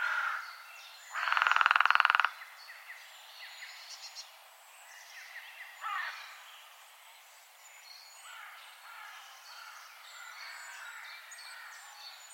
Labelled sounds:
Lesser Spotted Woodpecker (Dryobates minor)
- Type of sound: drumming